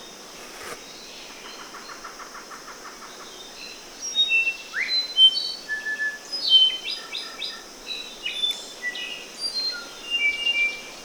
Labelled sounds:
Slate-colored Solitaire (Myadestes unicolor)
- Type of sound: song